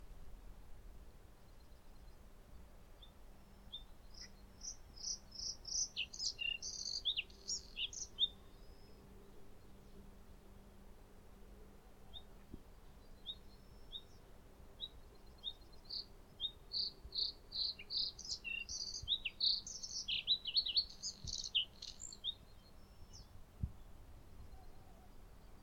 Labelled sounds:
Bluethroat (Luscinia svecica)
- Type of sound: song
- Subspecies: cyanecula
- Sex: male
- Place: Gmina Czarna (near Grabiny), Dębica County, Podkarpackie Voivodeship, Poland
- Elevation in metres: 180
- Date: 2023-04-16 06:30